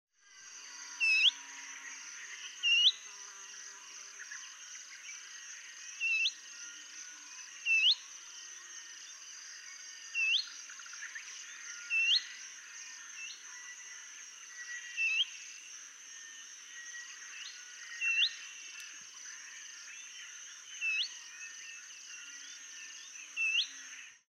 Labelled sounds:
Willow Warbler (Phylloscopus trochilus)
- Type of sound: call
- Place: Mutulanganga area, Southern province, Zambia
- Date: 2017-12-05 05:30